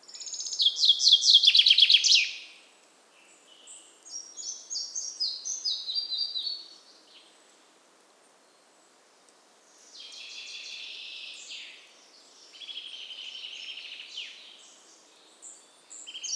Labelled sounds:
Common Chaffinch (Fringilla coelebs)
- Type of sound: song